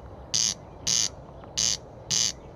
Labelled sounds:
Corn Crake (Crex crex)
- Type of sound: song
- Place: Mykolaiv, Mykolaivs'kyi district, Lviv Oblast, Ukraine
- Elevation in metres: 280
- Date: 2023-05-22 21:00